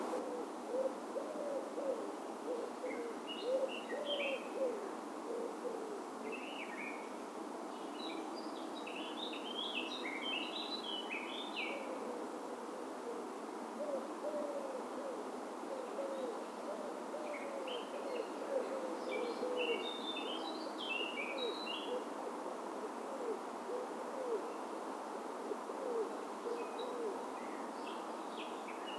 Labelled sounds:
Eurasian Blackcap (Sylvia atricapilla)
- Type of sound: song
- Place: Augsburg, Hugenotten Weg -7brusta.nihol, Germany
- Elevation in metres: 500
- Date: 2016-07-17 09:00
- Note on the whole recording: in mixed forest -- sound was trapped -{habi IV}